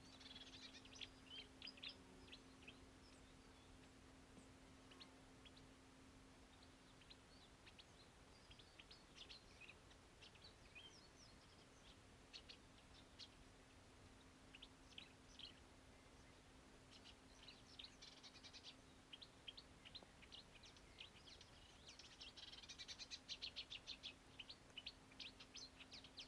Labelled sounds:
Marsh Warbler (Acrocephalus palustris)
- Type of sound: song